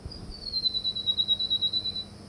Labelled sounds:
Grey-throated Babbler (Stachyris nigriceps)
- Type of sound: call
- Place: Gunung Alab Tambunan Substation, Crocker Range National Park, Sabah, Malaysia
- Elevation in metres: 1900
- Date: 2023-03-27 13:02